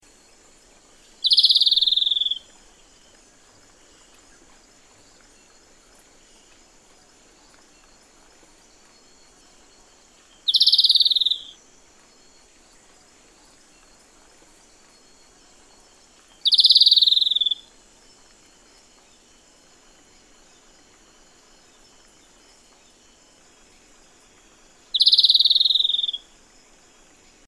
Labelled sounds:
Sapayoa (Sapayoa aenigma)
- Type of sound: song
- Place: Playa de Oro, Esmeraldas, Ecuador
- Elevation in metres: 250
- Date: 2012-02-25 06:50
- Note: natural vocalization from an unseen bird at mid-levels in dense primary forest